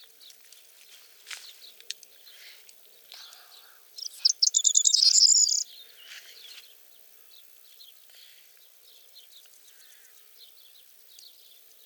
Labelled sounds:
Corn Bunting (Emberiza calandra)
- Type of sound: song